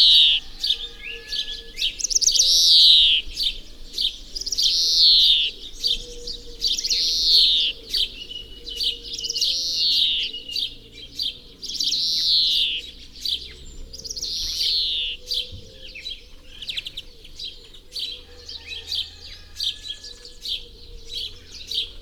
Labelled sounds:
European Greenfinch (Chloris chloris)
- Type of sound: call